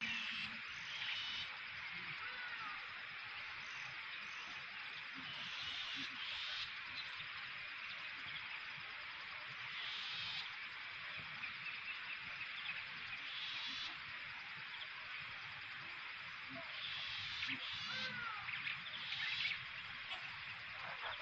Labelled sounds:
Northern Fiscal (Lanius humeralis)
- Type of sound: call
- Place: Mandegee farm, oloitoktok, Kenya
- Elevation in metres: 1500
- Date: 2020-11-20 18:05